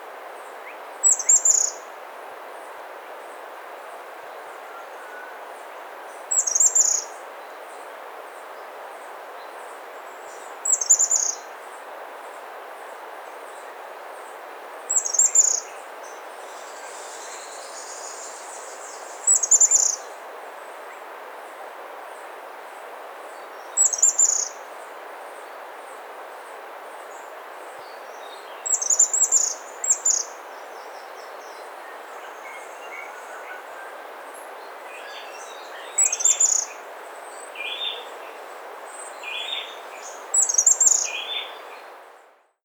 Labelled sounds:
Black-capped Tyrannulet (Phyllomyias nigrocapillus)
- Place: Ibagué, Tolima, Colombia
- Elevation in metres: 2300
- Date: 2020-07-23 09:00